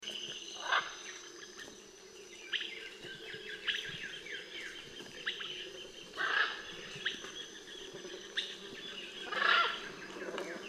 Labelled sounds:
Blue-and-yellow Macaw (Ara ararauna)
- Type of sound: call
- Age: adult
- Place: Barba Azul Nature Reserve, Beni, Bolivia
- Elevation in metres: 150
- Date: 2021-11-16 05:47
- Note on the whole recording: interval shortened at 2:17 with two taking off; thunder; interval shortened at 2:28; interval shortened at 2:51; best after 2:15